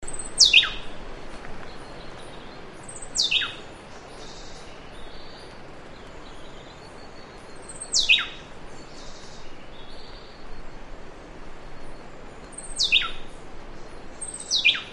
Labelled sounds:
Bay Wren (Cantorchilus nigricapillus)
- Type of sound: call
- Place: Mindo, Pichincha, Ecuador
- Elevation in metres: 1200
- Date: 2011-04-19 06:12